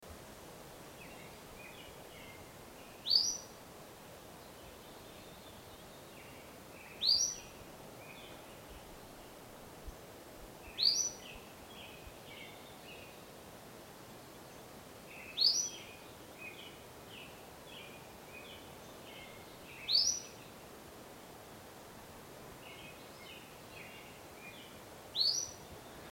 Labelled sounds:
Cordilleran Flycatcher (Empidonax occidentalis)
- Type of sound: call
- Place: Greer, Apache County, Arizona, United States
- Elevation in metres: 2800
- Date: 2016-06-26 06:30